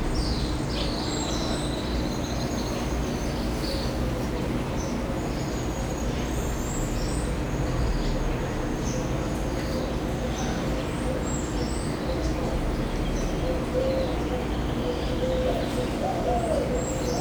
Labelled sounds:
Plain Pigeon (Patagioenas inornata)
- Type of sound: song